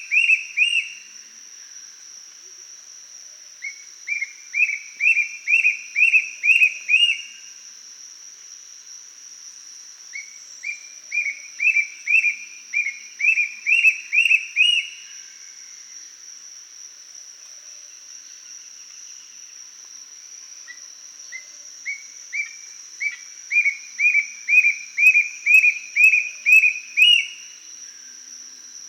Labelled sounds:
Bright-rumped Attila (Attila spadiceus)
- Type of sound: song